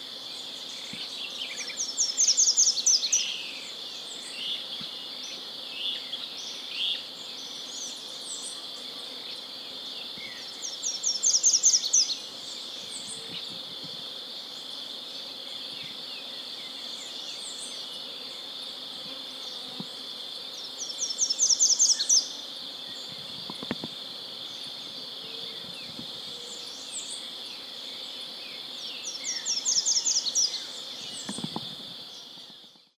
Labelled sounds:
Slate-throated Whitestart (Myioborus miniatus)
- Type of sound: song